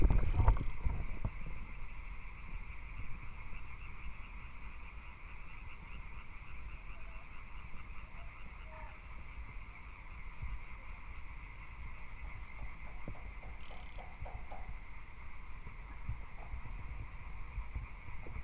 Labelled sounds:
Baillon's Crake (Zapornia pusilla)
- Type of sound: song
- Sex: male
- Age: adult
- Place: Arrondissement d'Abbeville (near Ponthoile), Somme, Hauts-de-France, France
- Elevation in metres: 0
- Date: 2021-05-08 23:00